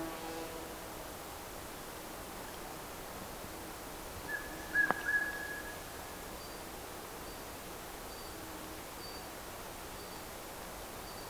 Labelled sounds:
Tawny Antpitta (Grallaria quitensis)
- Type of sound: song